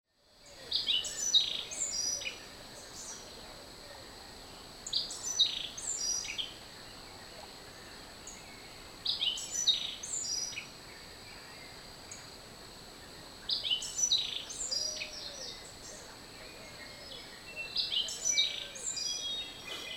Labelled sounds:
Black-headed Nightingale-Thrush (Catharus mexicanus)
- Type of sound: song
- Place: Montaña La Estrechura o Crudeza, Guata, Olancho, Honduras
- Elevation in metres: 1400
- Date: 2013-05-04 07:00